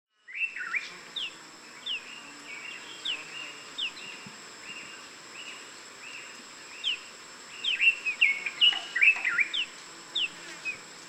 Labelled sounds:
Scarlet-chested Sunbird (Chalcomitra senegalensis)
- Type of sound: song
- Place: Kasanka National Park, Northern Province, Zambia
- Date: 2016-09-21 16:30